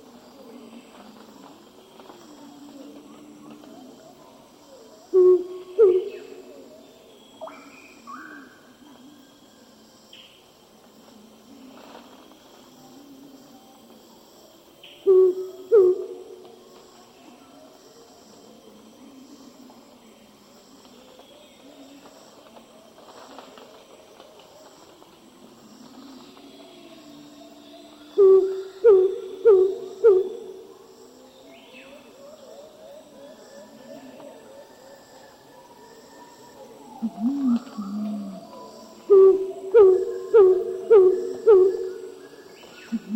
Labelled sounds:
Ivory-billed Coucal (Centropus menbeki)
- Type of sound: song